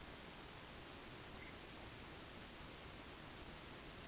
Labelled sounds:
Grey Heron (Ardea cinerea)
- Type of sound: nocturnal flight call
- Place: EIN Alta Garrotxa - Collada Fonda, Spain
- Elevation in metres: 1300
- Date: 2020-08-24 06:15